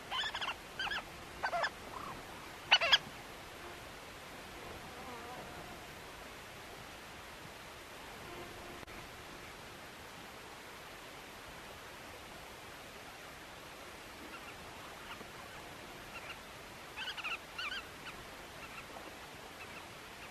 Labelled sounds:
Collared Pratincole (Glareola pratincola)